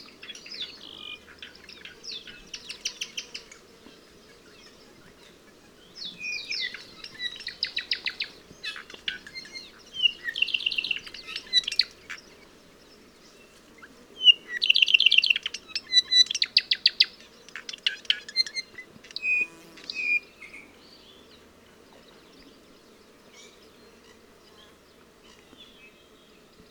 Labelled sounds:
Apapane (Himatione sanguinea)